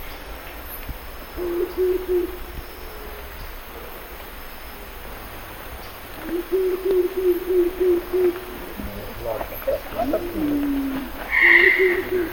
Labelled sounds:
Spectacled Imperial Pigeon (Ducula perspicillata)
- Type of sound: song
- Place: Weda, Central Halmahera, North Maluku, Indonesia
- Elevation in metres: 80
- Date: 2015-10-26 08:00